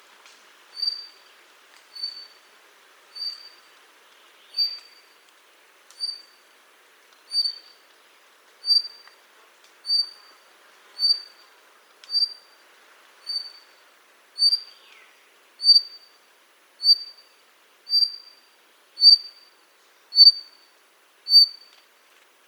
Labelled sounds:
White-tailed Robin (Myiomela leucura)
- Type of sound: call
- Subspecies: montium
- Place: Wushe, Ren’ai Township, Nantou County, Taiwan
- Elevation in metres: 1850
- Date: 2004-05-15 12:00